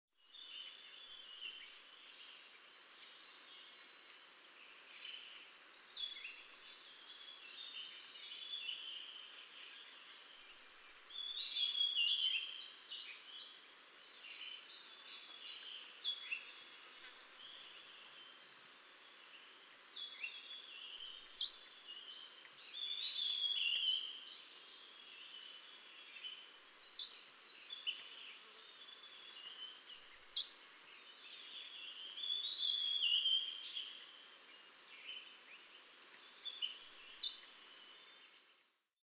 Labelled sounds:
Ashy-throated Warbler (Phylloscopus maculipennis)
- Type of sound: song
- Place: Eagle Nest, Bompu camp area, Arrunachal Pradesh, India
- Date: 2018-04-01 10:00